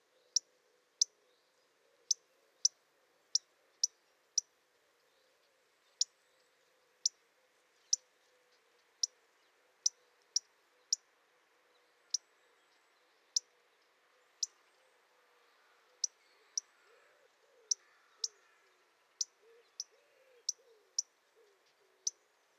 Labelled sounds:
Common Grasshopper Warbler (Locustella naevia)